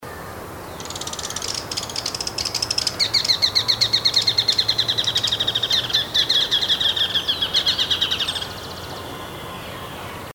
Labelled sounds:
Silvery-throated Spinetail (Synallaxis subpudica)
- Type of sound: song
- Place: Humedal de Cordoba, Bogota, Cundinamarca, Colombia
- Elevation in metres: 2600
- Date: 2007-08-10 10:15